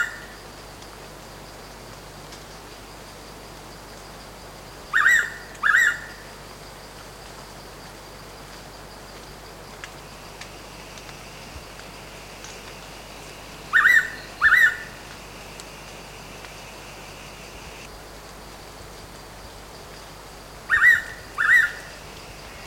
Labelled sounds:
Blue-winged Pitta (Pitta moluccensis)
- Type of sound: song